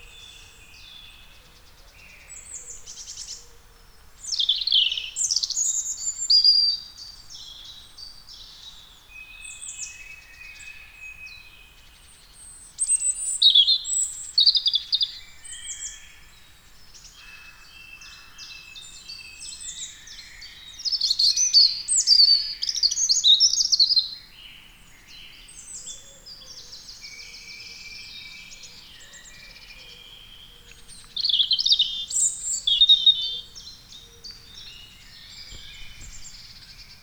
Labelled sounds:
European Robin (Erithacus rubecula)
- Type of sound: song